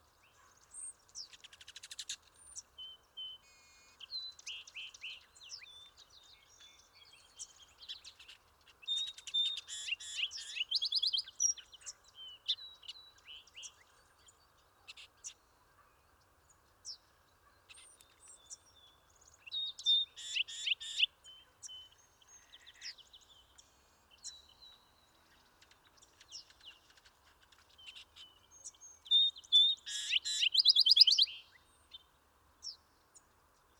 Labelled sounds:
Song Sparrow (Melospiza melodia)
- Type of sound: song